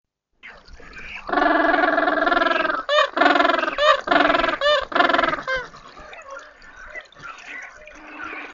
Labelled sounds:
Gentoo Penguin (Pygoscelis papua)
- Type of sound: call
- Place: Peterman Island, Antarctica
- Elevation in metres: 5
- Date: 2005-01-06